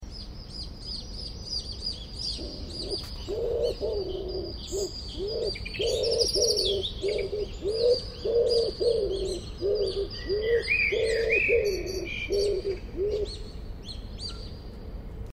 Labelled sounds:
Alpine Swift (Tachymarptis melba)
- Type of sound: flight call
- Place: Lyon, Rhône, Auvergne-Rhône-Alpes, France
- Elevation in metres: 170
- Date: 2020-04-25 07:00